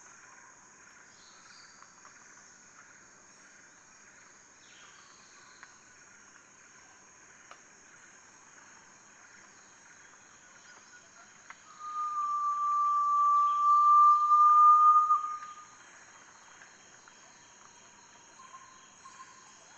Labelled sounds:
Black-crowned Pitta (Erythropitta ussheri)